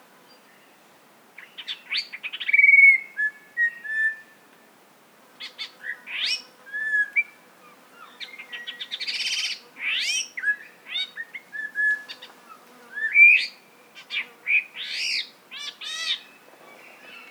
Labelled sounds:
Greater Ground Robin (Amalocichla sclateriana)
- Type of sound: song